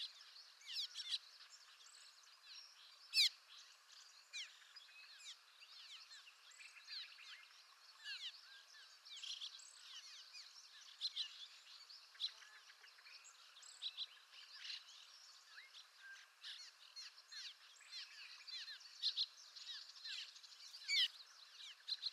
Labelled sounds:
American Cliff Swallow (Petrochelidon pyrrhonota)
- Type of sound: call